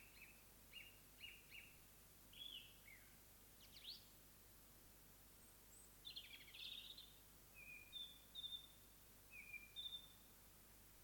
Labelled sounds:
Song Thrush (Turdus philomelos)
- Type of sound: song